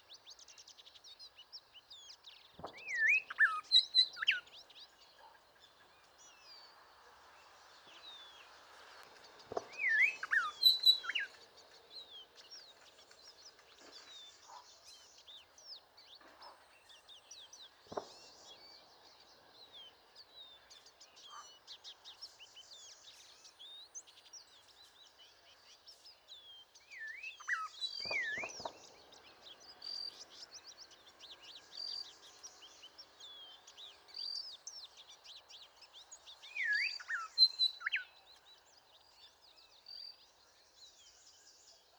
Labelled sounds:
Blue Mockingbird (Melanotis caerulescens)
- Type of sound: song